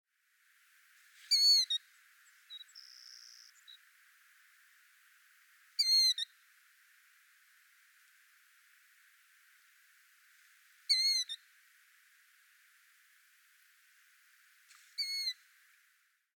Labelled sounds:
Killdeer (Charadrius vociferus)
- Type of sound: call
- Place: Canoe Reach, Kinbasket Lake, British Columbia, Canada
- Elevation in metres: 750
- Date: 2014-06-04 10:00